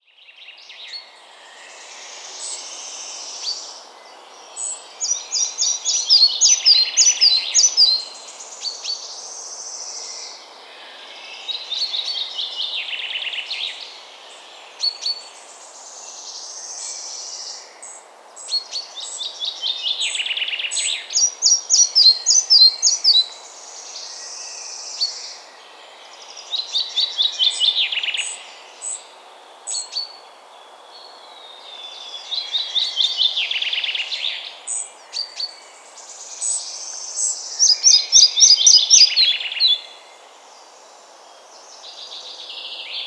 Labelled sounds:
Red-breasted Flycatcher (Ficedula parva)
- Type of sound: song
- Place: Mustavuori, Helsinki, Uusimaa, Finland
- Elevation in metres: 10
- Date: 2020-05-29 09:00